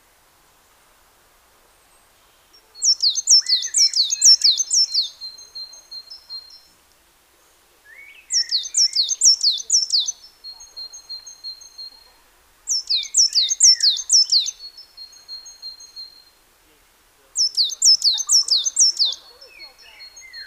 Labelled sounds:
Coal Tit (Periparus ater)
- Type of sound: song